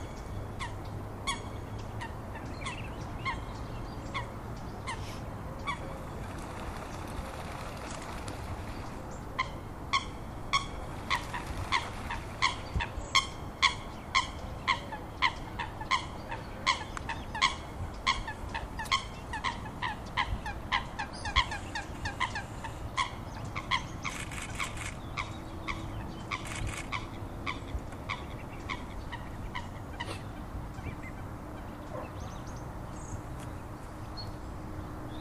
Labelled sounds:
Eurasian Coot (Fulica atra)
- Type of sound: call